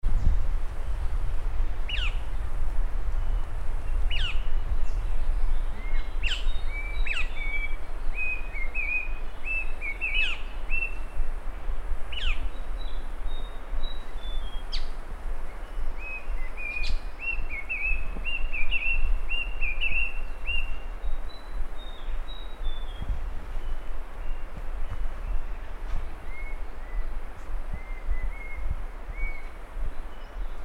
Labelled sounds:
Brush Cuckoo (Cacomantis variolosus)
- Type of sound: song
- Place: Wooroonooran, Cairns Regional, Queensland, Australia
- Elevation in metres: 360
- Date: 2010-10-12 09:30